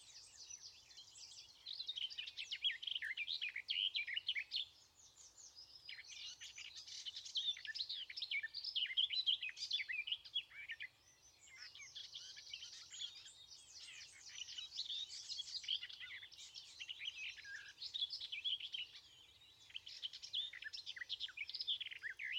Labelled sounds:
Garden Warbler (Sylvia borin)
- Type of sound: song